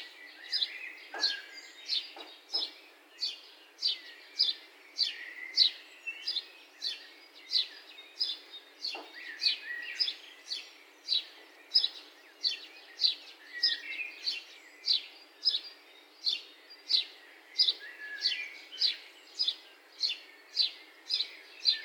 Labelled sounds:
House Sparrow (Passer domesticus)